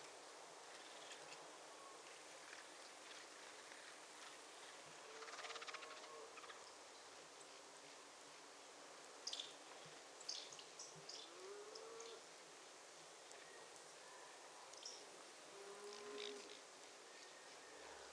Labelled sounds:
Pine Bunting (Emberiza leucocephalos)